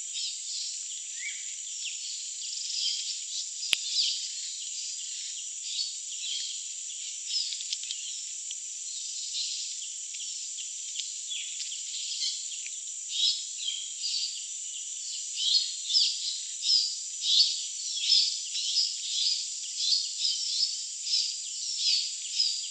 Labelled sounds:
Asian Glossy Starling (Aplonis panayensis)
- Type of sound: call